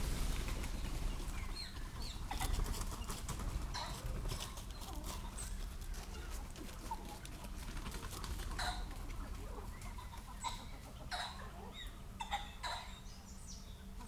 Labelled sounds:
Common Pheasant (Phasianus colchicus)